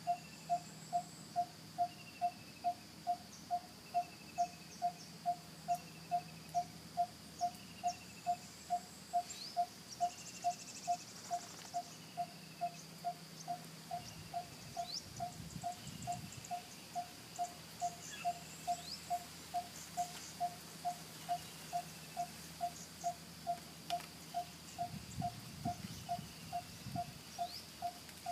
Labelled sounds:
Coppersmith Barbet (Psilopogon haemacephalus)
- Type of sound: song